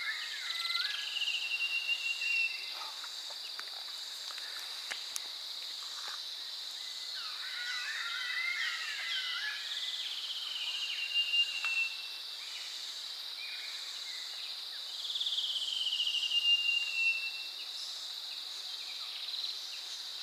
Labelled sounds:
Chestnut-bellied Fantail (Rhipidura hyperythra)
- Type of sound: song